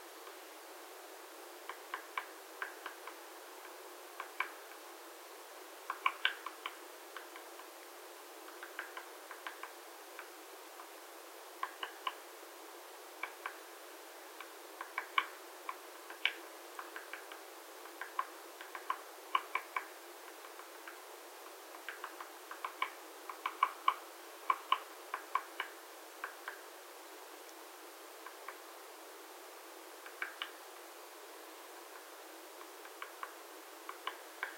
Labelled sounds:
Great Spotted Woodpecker (Dendrocopos major)
- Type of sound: drumming